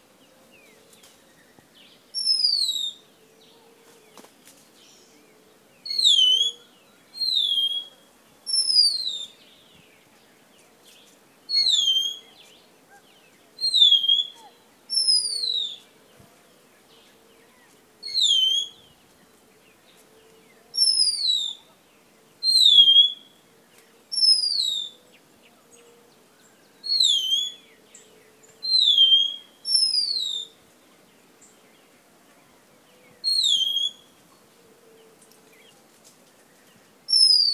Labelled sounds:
Plumbeous-backed Thrush (Turdus reevei)